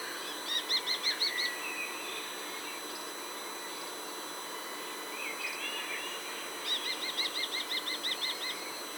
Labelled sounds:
Common Kestrel (Falco tinnunculus)
- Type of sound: nocturnal flight call
- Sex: male
- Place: Gap, Hautes-Alpes, Provence-Alpes-Côte d'Azur, France
- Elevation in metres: 750
- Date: 2020-04-14 06:30